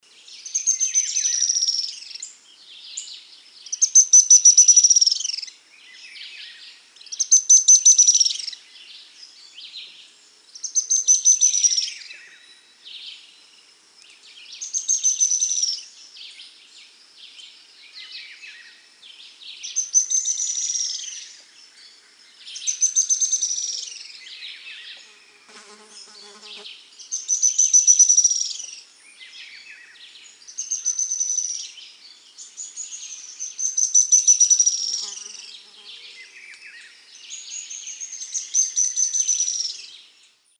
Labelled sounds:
Grey-headed Spinetail (Cranioleuca semicinerea)
- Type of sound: Song
- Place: Cavernas do Peruaçu National Park, Brazil
- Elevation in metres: 750
- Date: 1999-12-21 09:15